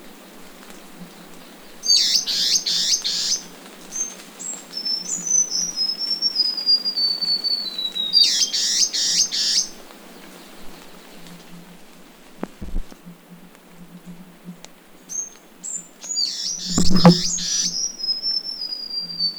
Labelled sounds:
Rufous-tailed Antbird (Drymophila genei)
- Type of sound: song